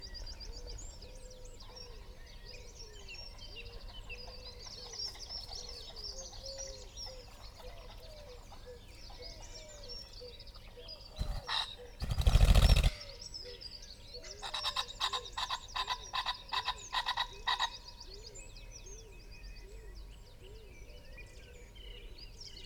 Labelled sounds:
Common Pheasant (Phasianus colchicus)
- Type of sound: call, flight call, wing beats
- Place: Ryedale District (near Helperthorpe), North Yorkshire, England, United Kingdom
- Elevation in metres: 80
- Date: 2019-02-24 06:45